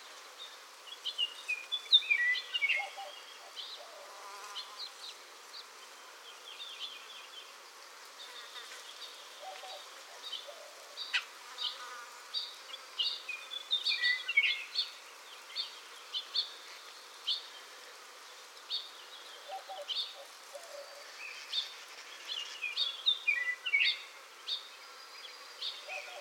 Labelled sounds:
Scott's Oriole (Icterus parisorum)
- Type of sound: song